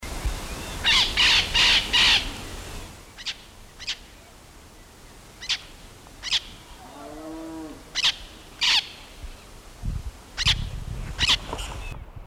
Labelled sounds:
Bronze-winged Parrot (Pionus chalcopterus)
- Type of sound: call
- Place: Hacienda Las Cruces, area La Ceja-Toche, Mpio Ibague, Tolima, Colombia
- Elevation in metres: 2500
- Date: 1998-06-18 07:08